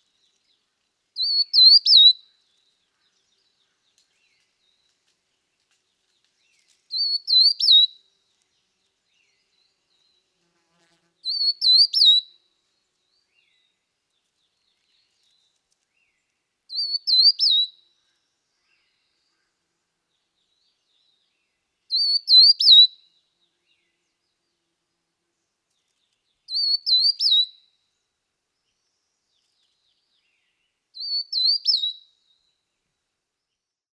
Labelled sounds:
Bar-throated Minla (Actinodura strigula)